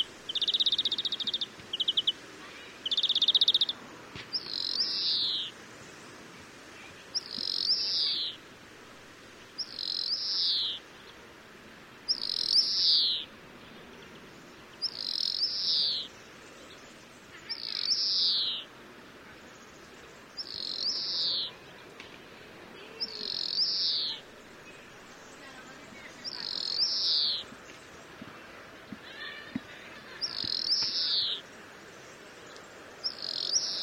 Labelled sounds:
European Greenfinch (Chloris chloris)